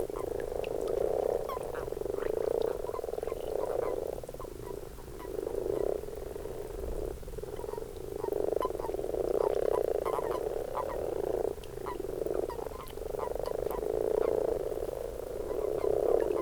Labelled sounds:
Common Frog (Rana temporaria)
- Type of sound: advertisement call